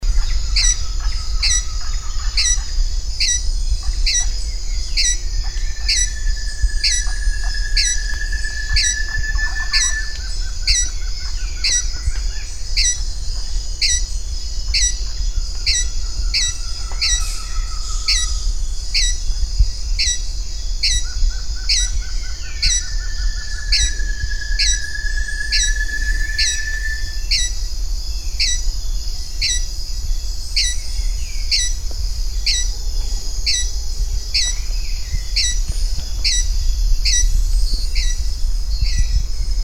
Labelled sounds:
White-whiskered Hermit (Phaethornis yaruqui)
- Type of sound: song at lek
- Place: Esmeraldas: Tesoro Escondido 200 m, Ecuador
- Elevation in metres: 200
- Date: 2023-03-10 06:32